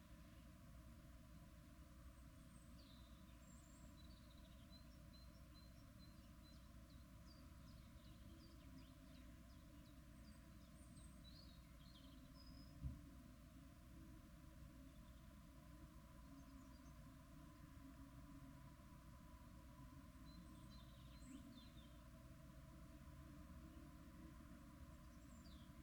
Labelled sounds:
Song Thrush (Turdus philomelos)